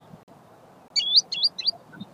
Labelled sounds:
Green Sandpiper (Tringa ochropus)
- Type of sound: flight call
- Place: Dahme-Spreewald (near Heidesee), Brandenburg, Germany
- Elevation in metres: 40
- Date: 2015-04-09 12:55